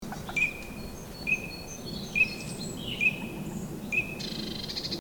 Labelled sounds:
Eurasian Teal (Anas crecca)
- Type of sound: call
- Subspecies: crecca
- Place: Oase, Vogelenzang, Noord-Holland, Netherlands
- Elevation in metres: 0
- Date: 2009-03-16